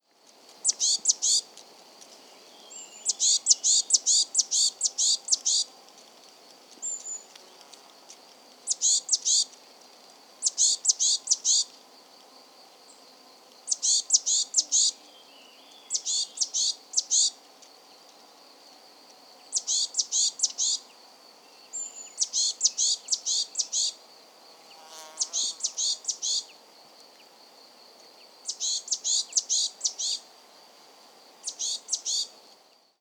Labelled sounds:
Eurasian Blue Tit (Cyanistes caeruleus)
- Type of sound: call
- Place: Cordes-sur-Ciel, Tarn, Occitanie, France
- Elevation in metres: 200
- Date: 2020-04-02 17:25
- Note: Same bird as XC559312. High-pass filtered (1000Hz, 6dB)